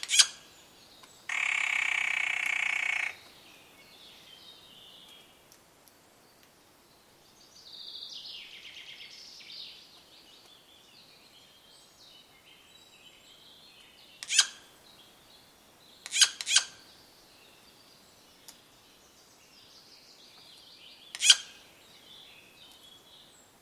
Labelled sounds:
Spotted Nutcracker (Nucifraga caryocatactes)
- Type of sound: call